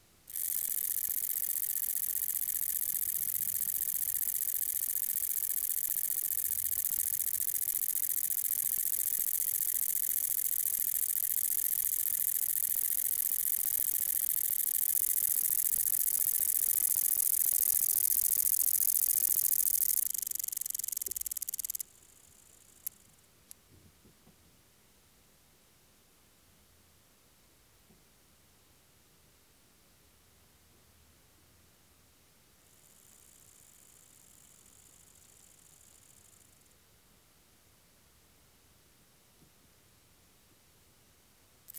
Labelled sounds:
Long-winged Conehead (Conocephalus fuscus)